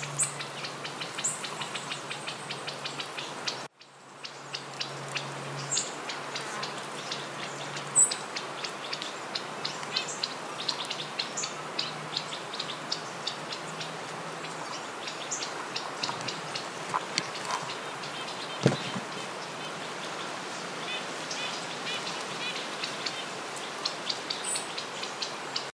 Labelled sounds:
White-crowned Sparrow (Zonotrichia leucophrys)